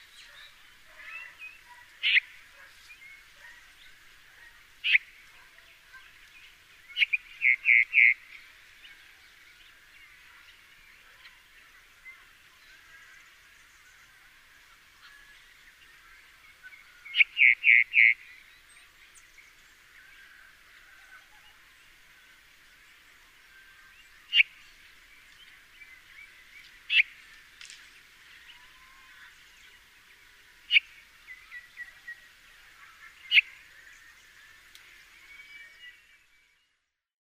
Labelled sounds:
Madagascar Swamp Warbler (Acrocephalus newtoni)